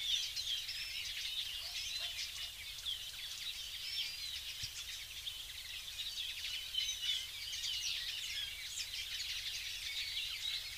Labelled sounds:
Common Linnet (Linaria cannabina)